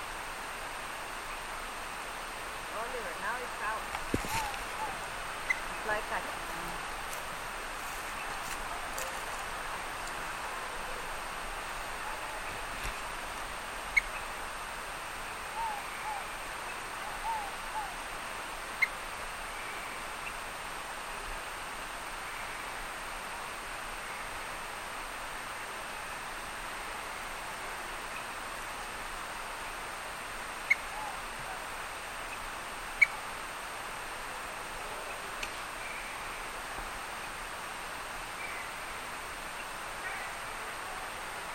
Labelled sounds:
Ash-throated Flycatcher (Myiarchus cinerascens)
- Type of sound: call